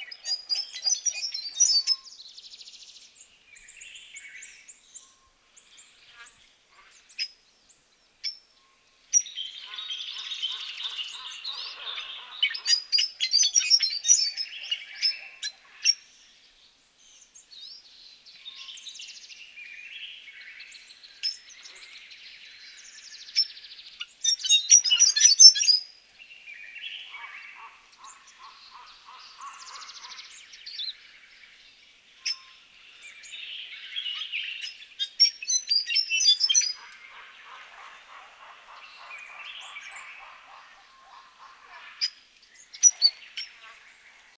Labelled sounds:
Sharpe's Starling (Poeoptera sharpii)